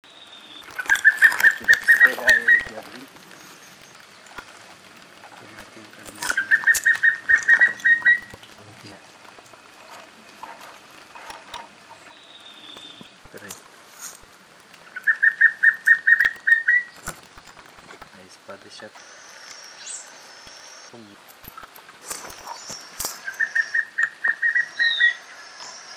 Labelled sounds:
Wing-barred Piprites (Piprites chloris)
- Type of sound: song
- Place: PE Intervales, Ribeirao Grande, São Paulo, Brazil
- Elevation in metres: 950
- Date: 2018-09-13 10:06